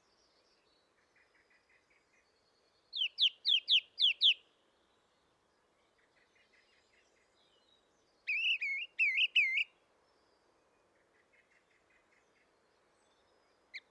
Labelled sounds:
Song Thrush (Turdus philomelos)